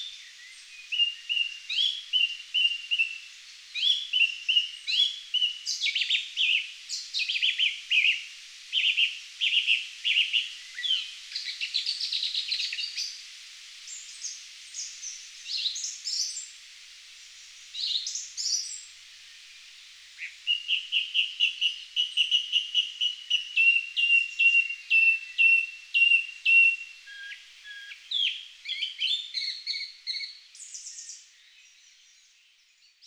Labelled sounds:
Song Thrush (Turdus philomelos)
- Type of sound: song